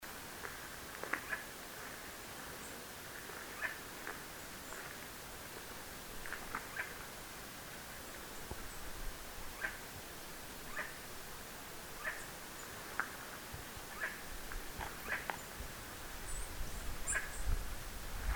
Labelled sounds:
Colombian Chachalaca (Ortalis columbiana)
- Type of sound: call
- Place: Laguna Las Coloradas, Gachantivá, Boyacá, Colombia
- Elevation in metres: 2400
- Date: 2017-09-07 10:12